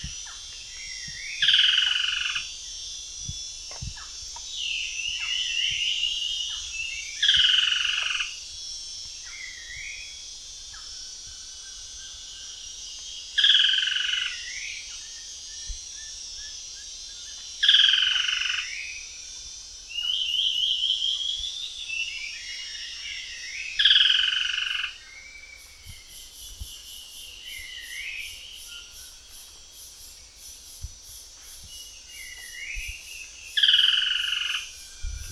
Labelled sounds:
Olive-backed Foliage-gleaner (Automolus infuscatus)
- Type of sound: song
- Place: Caracaraí, Roraima, Brazil
- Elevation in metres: 100
- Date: 2016-01-20 08:00